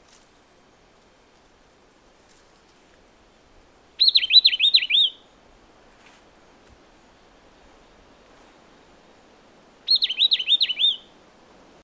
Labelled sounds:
Chin Hills Wren-Babbler (Spelaeornis oatesi)
- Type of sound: song